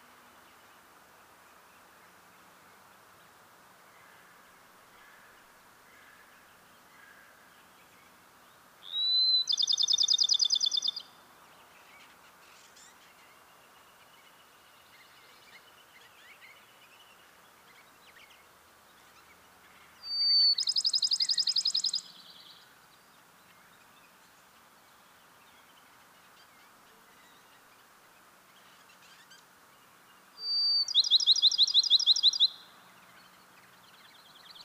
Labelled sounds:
Bachman's Sparrow (Peucaea aestivalis)
- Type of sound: song